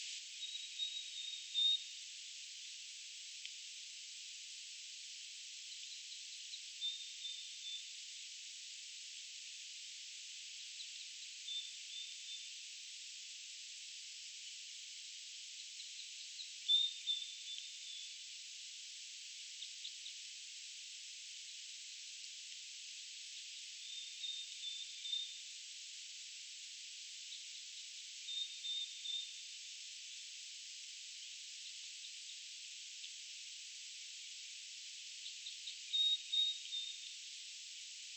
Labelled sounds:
Red Crossbill (Loxia curvirostra)
- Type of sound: song
- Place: Siebentischwald, Augsburg, Bavarian Swabia, Bavaria(katta 1), Germany
- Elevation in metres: 500
- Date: 2016-02-10 10:00